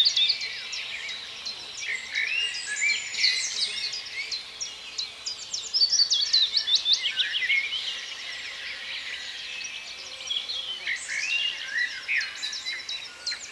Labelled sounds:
Willow Warbler (Phylloscopus trochilus)